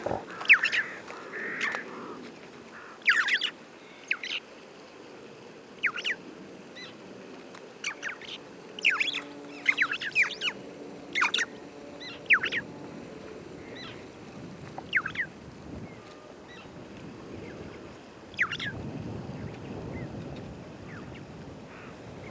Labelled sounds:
Red-billed Chough (Pyrrhocorax pyrrhocorax)
- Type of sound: call
- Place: Ulanbaataar UB Ponds, Mongolia
- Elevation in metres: 1300
- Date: 2019-07-11 10:00
- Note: 'clucked' calls (Common Tern in the background)